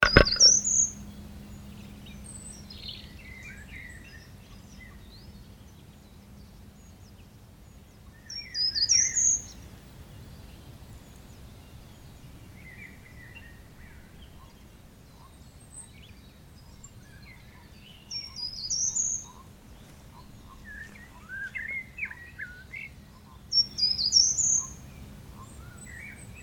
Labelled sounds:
Short-toed Treecreeper (Certhia brachydactyla)
- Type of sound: song
- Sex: male
- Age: adult
- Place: Gmina Leszno (near Zaborówek), Powiat warszawski zachodni, Mazowieckie, Poland
- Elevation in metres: 100
- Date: 2021-04-09 09:00